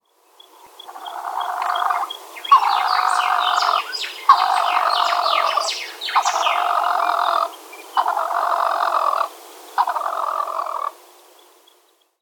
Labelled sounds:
Swainson's Spurfowl (Pternistis swainsonii)
- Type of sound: call
- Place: Maquassi Hills Local Municipality (near Wolmaransstad), Southern DC, North West, South Africa
- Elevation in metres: 1400
- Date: 2021-02-20 05:30
- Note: Call made early morning from ground while it was still fairly dark